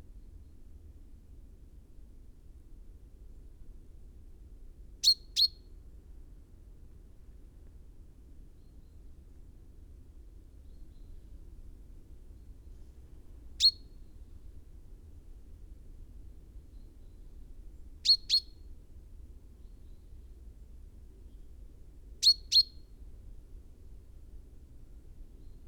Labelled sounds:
Common Chaffinch (Fringilla coelebs)
- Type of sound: call